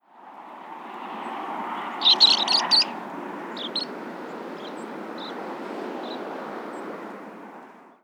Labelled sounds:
White-crowned Sparrow (Zonotrichia leucophrys)
- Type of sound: call
- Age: adult
- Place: Cayucos, San Luis Obispo County, California, United States
- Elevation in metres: 0
- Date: 2022-01-14 13:22